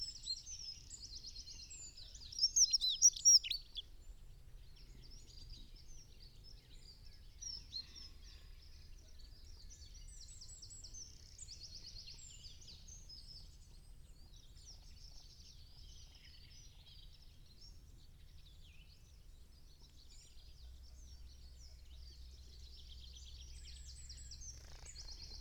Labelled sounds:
Dunnock (Prunella modularis)
- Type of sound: song
- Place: Ryedale District (near West Lutton), North Yorkshire, England, United Kingdom
- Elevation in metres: 100
- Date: 2017-03-12 06:47